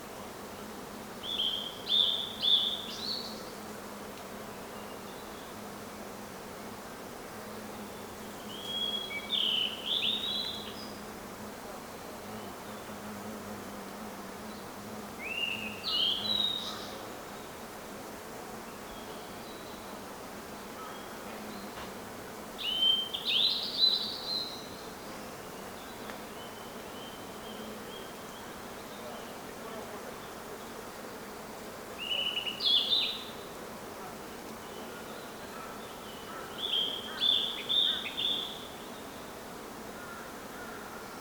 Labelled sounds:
Yellow-rumped Flycatcher (Ficedula zanthopygia)
- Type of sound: song
- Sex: male
- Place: Khasanskiy rayon, Primorskiy kray, Russian Federation
- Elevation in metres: 130
- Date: 2015-05-28 10:00